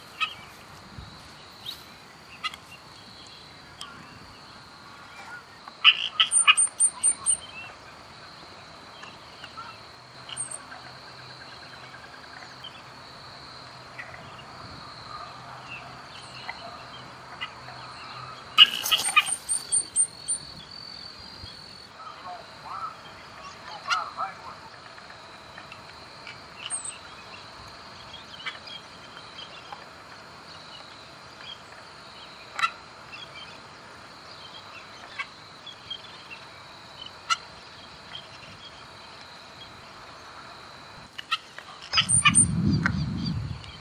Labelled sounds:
Giant Cowbird (Molothrus oryzivorus)
- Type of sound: song
- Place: Setor Samambaia, mata seca, perto da UFG-Agronomia, Goiânia-Goiás, Brazil
- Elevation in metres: 750
- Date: 2019-06-06 9:26